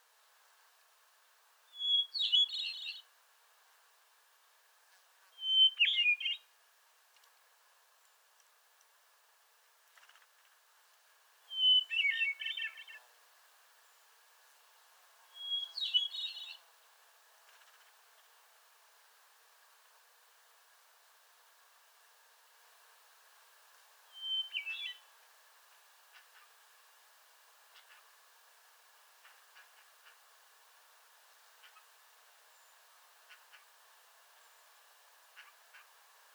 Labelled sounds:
Hermit Thrush (Catharus guttatus)
- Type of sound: song